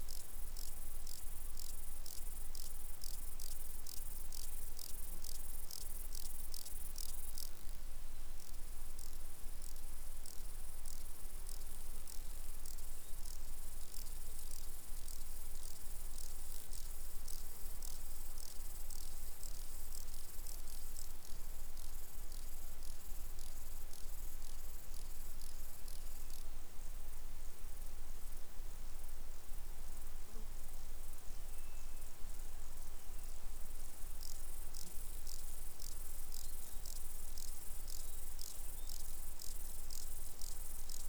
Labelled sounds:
Stauroderus scalaris
- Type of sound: calling song